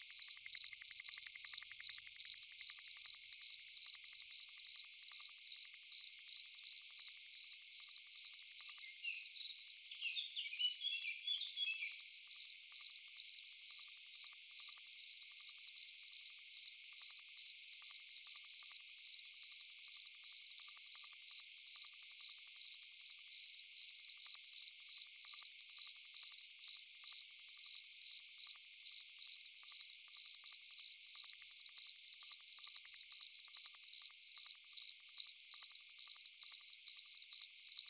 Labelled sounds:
Field Cricket (Gryllus campestris)
- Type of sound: calling song